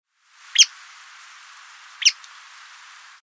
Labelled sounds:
Many-colored Rush Tyrant (Tachuris rubrigastra)
- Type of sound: call
- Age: juvenile
- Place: Pantanos de Villa, Lima, Peru
- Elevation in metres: 0
- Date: 2016-11-30
- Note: juvenile based on plumage